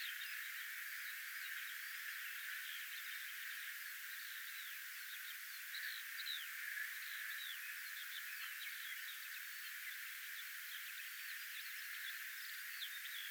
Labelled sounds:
Eurasian Skylark (Alauda arvensis)
- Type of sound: flight call